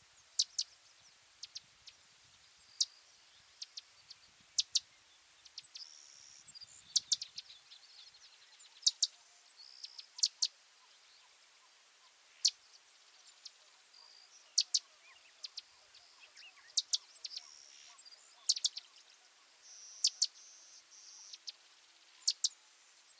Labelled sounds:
Sedge Wren (Cistothorus stellaris)
- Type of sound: call